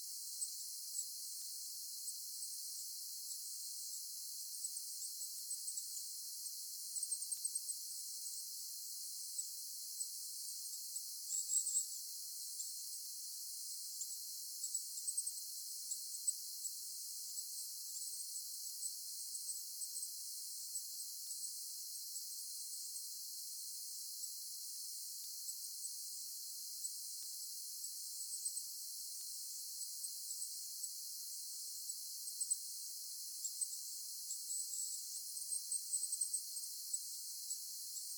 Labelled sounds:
Goldcrest (Regulus regulus)
- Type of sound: contact call